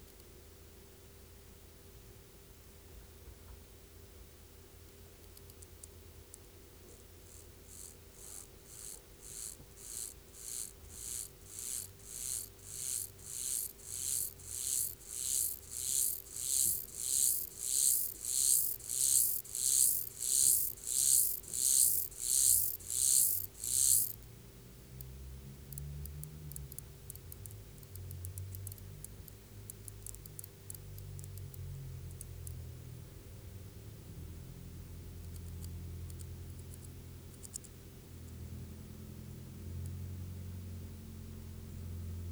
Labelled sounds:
Mottled Grasshopper (Myrmeleotettix maculatus)